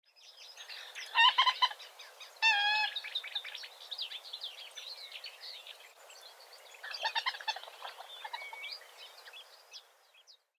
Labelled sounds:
Common Moorhen (Gallinula chloropus)
- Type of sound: call
- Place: Buytenpark west, Zoetermeer, ZH, Netherlands
- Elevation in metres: -5
- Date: 2014-06-26 05:00